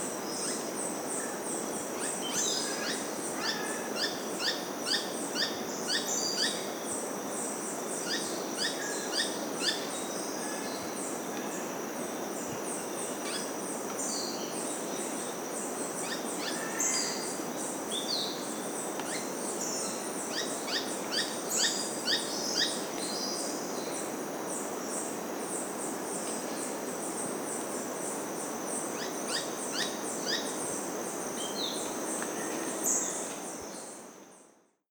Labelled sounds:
Buff-throated Tody-Tyrant (Hemitriccus rufigularis)
- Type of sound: call, song
- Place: Nuevo Mundo, El Jardin de la sierra, Colombia
- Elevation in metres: 1200
- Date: 2020-12-16 07:00